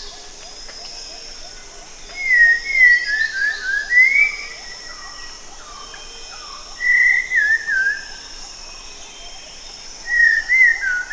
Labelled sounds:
Rufous-tailed Shama (Copsychus pyrropygus)
- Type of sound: song